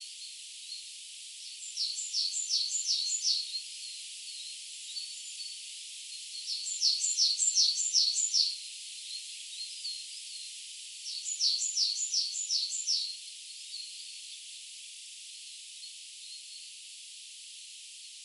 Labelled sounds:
Coal Tit (Periparus ater)
- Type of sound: song
- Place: Siebentischwald, Augsburg, Bavarian Swabia, Bavaria, Germany
- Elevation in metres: 500
- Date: 2014-03-08 13:00